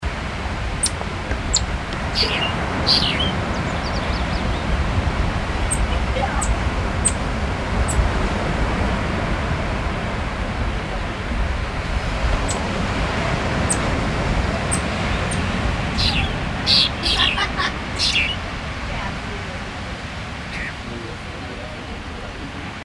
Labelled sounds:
Small Ground Finch (Geospiza fuliginosa)
- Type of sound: call, song
- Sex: male
- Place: Galápagos: San Cristobal: Puerto Chino, Ecuador
- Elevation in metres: 10
- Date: 2022-03-10 13:01